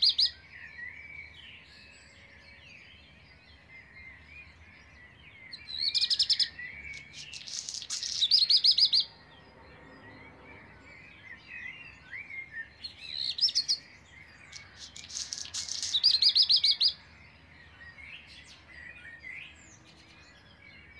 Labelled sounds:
Black Redstart (Phoenicurus ochruros)
- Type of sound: song